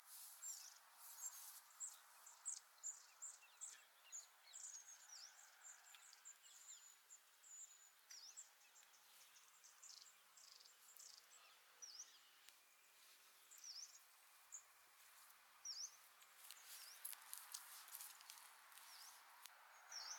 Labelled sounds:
Yellow-browed Warbler (Phylloscopus inornatus)
- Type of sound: call
- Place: Beddington Farm, London, United Kingdom
- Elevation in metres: 30
- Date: 2021-01-01 16:12